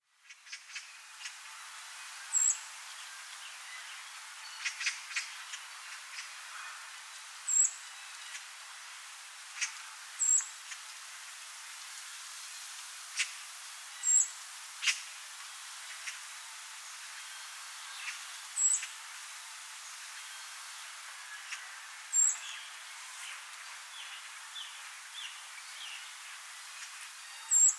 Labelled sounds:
Eurasian Hoopoe (Upupa epops)
- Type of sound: call
- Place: Nanpu, Tangshan, Hebei, China
- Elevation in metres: 0
- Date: 2013-05-12 18:00
- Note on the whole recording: High pitched 'seep' calls Filtered to take out some background china noises